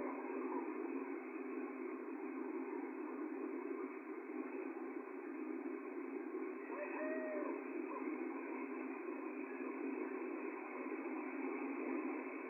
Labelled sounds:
Eurasian Collared Dove (Streptopelia decaocto)
- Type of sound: song